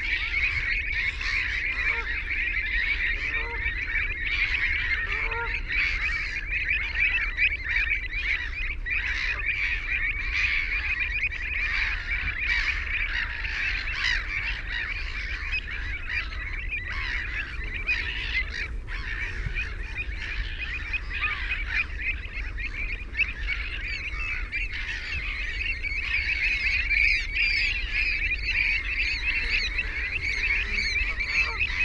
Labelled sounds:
Black-headed Gull (Chroicocephalus ridibundus)
- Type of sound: call